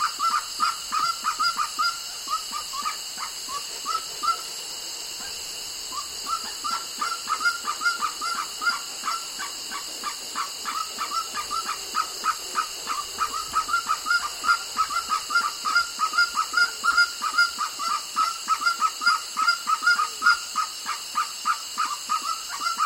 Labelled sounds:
Pale-vented Bush-hen (Amaurornis moluccana)
- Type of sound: call